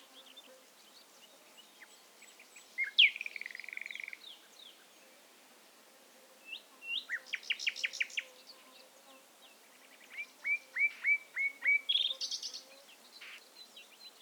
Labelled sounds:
Common Nightingale (Luscinia megarhynchos)
- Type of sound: song